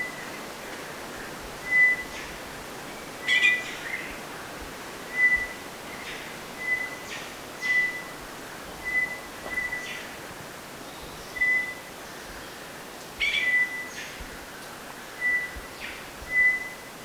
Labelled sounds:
Yellow-streaked Greenbul (Phyllastrephus flavostriatus)
- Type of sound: call